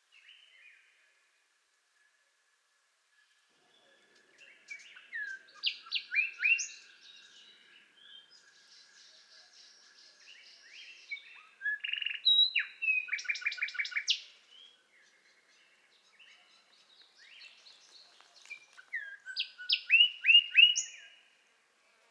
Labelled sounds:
Sinaloa Wren (Thryophilus sinaloa)